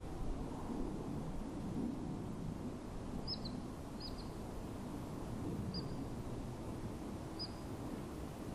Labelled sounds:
Eurasian Coot (Fulica atra)
- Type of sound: nocturnal flight call
- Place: Chotěšov, statek (near Chotěšov), Plzeň-jih, Plzeňský kraj, Czech Republic
- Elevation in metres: 360
- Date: 2024-03-10 20:00